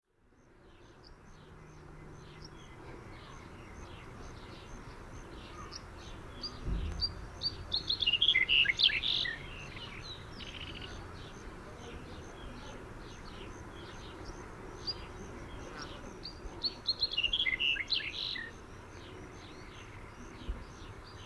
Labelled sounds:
Black-headed Bunting (Emberiza melanocephala)
- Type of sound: song
- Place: Nemrut Dagi, Turkey
- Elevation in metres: 950
- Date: 2007-05-29 06:00